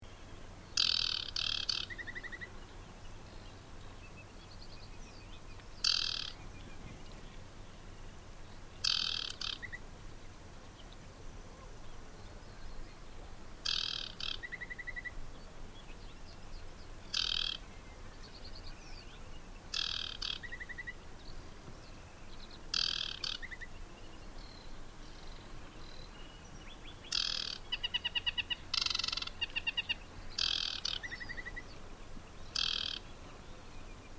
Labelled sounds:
Aquatic Warbler (Acrocephalus paludicola)
- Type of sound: song
- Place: Biebrza Marshes, Poland
- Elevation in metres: 110
- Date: 2008-06-06 20:13